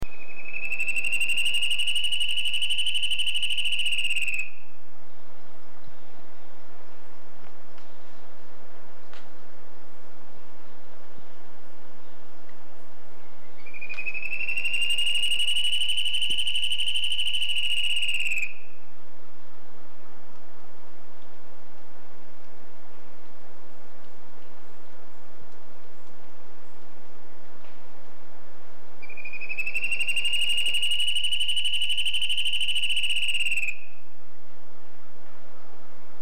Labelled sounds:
Spot-backed Antshrike (Hypoedaleus guttatus)
- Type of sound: song
- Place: Reserva Ecológica de Guapiaçu, RJ, Brazil
- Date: 2007-07-03 9:30